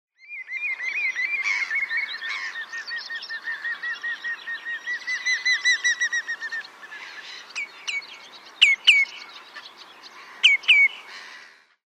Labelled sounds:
Common Redshank (Tringa totanus)
- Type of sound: call
- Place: Paardenschor, Kallo, Oost-Vlaanderen, Belgium
- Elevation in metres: 0
- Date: 2018-05-20 10:30